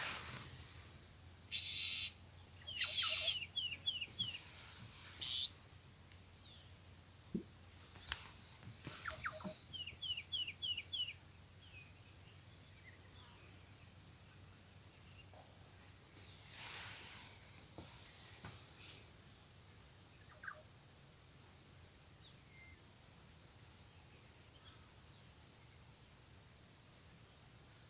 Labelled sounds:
Broad-billed Flycatcher (Myiagra ruficollis)
- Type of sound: song